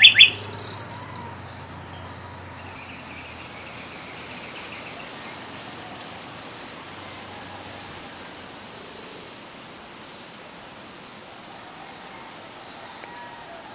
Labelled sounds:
Puerto Rican Bullfinch (Melopyrrha portoricensis)